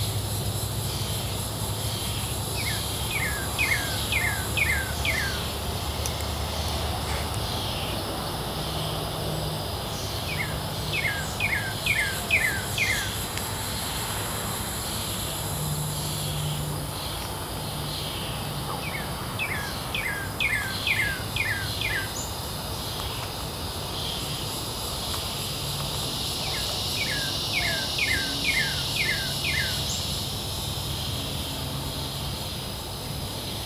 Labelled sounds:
Carolina Wren (Thryothorus ludovicianus)
- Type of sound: song